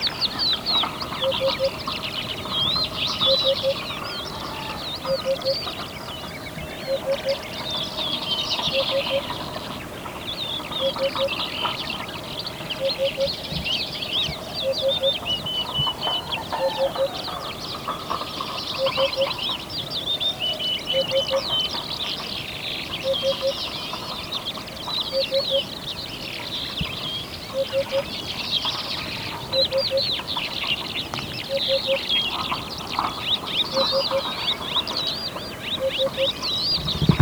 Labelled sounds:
Eurasian Hoopoe (Upupa epops)
- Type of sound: song
- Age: adult
- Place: Birecik, Şanlıurfa, Turkey
- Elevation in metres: 750
- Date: 2023-05-10 07:00